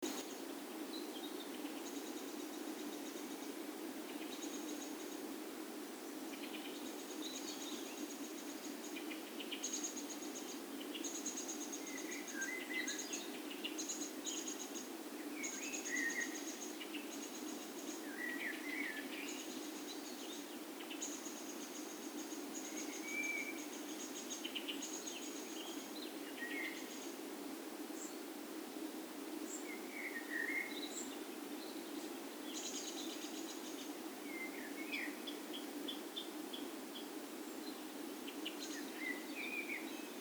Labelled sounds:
Song Thrush (Turdus philomelos)
- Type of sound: alarm call, song
- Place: Siebentischwald, Augsburg, Bavarian Swabia, Bavaria -weLAGERÄ-kl.tan2, Germany
- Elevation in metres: 500
- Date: 2016-05-10 20:30